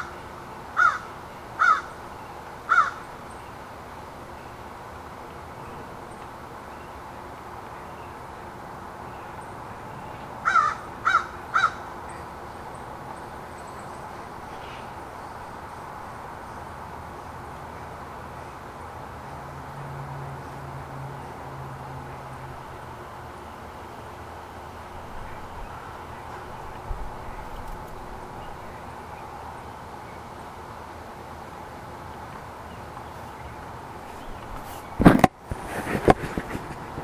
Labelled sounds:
American Crow (Corvus brachyrhynchos)
- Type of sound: call